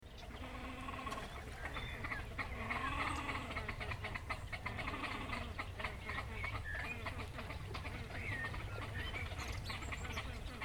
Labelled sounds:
Great Crested Grebe (Podiceps cristatus)
- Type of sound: call
- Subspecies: cristatus
- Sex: female, male
- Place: Pointe a la Bise, Genève, Switzerland
- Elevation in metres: 370
- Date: 2008-06-08
- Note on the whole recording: +40 adults in breeding colony